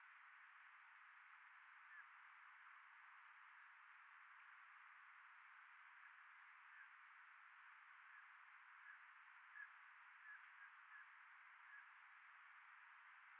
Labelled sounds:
Common Scoter (Melanitta nigra)
- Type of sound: nocturnal flight call
- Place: Headington, Oxford, United Kingdom
- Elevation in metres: 90
- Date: 2021-03-08 21:00